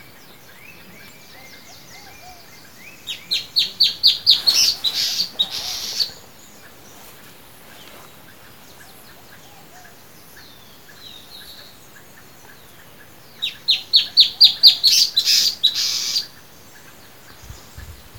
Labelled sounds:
East Andean Antbird (Drymophila caudata)
- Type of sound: song